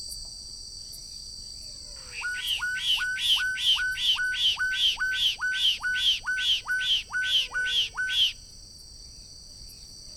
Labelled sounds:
Black-capped Donacobius (Donacobius atricapilla)
- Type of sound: song
- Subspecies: atricapilla
- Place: Poções, State of Bahia, Brazil
- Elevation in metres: 750
- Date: 2023-04-15 17:30